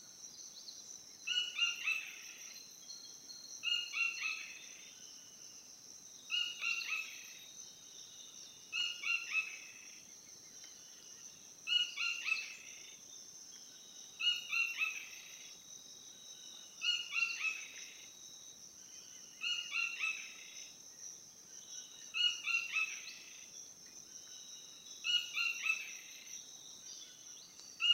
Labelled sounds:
Buff-throated Foliage-gleaner (Automolus ochrolaemus)
- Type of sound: song